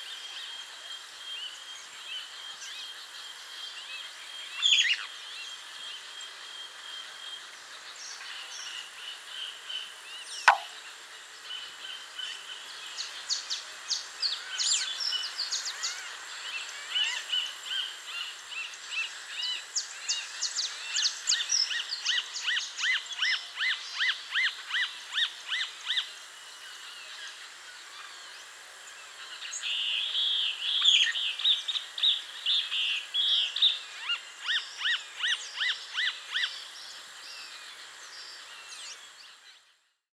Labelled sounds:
Roadside Hawk (Rupornis magnirostris)
- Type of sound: song